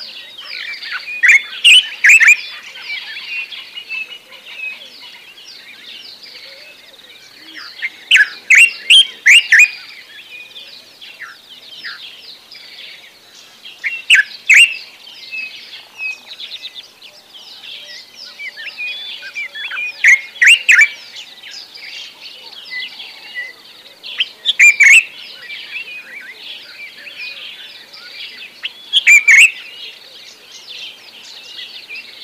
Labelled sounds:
Dark-capped Bulbul (Pycnonotus tricolor)
- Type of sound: song